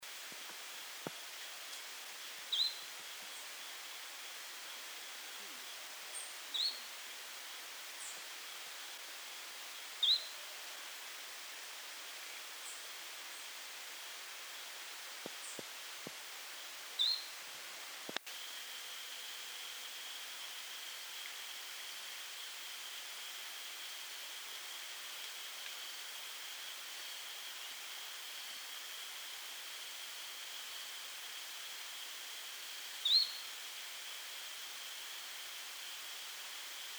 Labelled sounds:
Painted Manakin (Machaeropterus eckelberryi)
- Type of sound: song
- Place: High camp ridge, Loreto, Peru
- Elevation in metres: 1300
- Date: 1996-07-12 13:30
- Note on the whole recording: Natural songs from a male (different from XC170144) perched about 7-10m up on side of ridge with low Melastome canopy